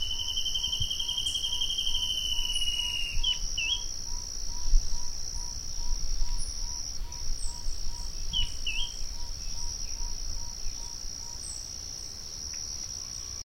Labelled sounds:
Spot-backed Antshrike (Hypoedaleus guttatus)
- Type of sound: song